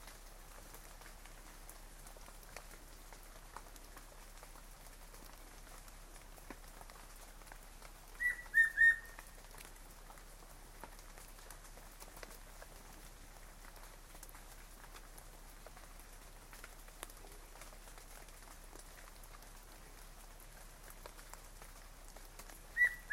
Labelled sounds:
Bay Antpitta (Grallaria capitalis)
- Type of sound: song